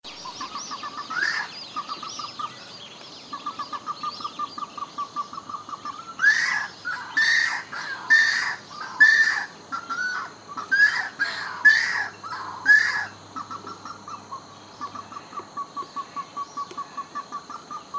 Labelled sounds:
Pale-vented Bush-hen (Amaurornis moluccana)
- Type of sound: call
- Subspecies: ruficrissa
- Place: Carrington, Tablelands Regional, Queensland, Australia
- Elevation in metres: 750
- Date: 2014-12-15 07:30